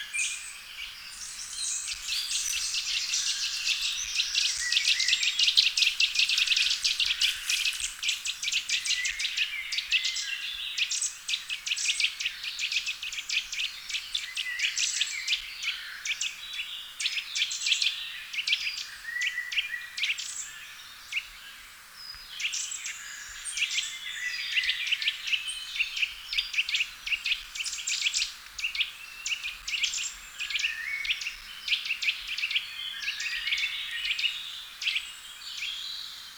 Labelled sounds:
Eurasian Nuthatch (Sitta europaea)
- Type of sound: call